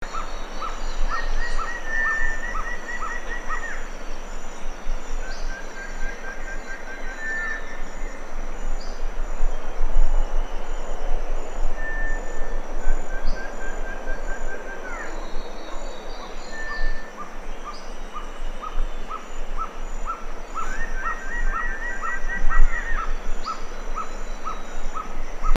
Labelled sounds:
Plain-winged Antshrike (Thamnophilus schistaceus)
- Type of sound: song
- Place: Ramal Seringal Cachoeira, Xapuri, Acre, Brazil
- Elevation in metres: 260
- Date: 2013-06-22 08:00